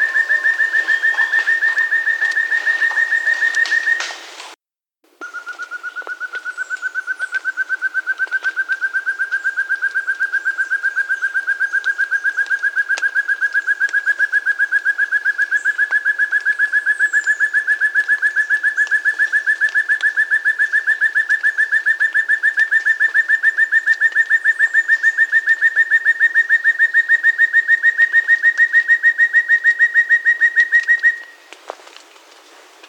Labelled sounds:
Barred Antthrush (Chamaeza mollissima)
- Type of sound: song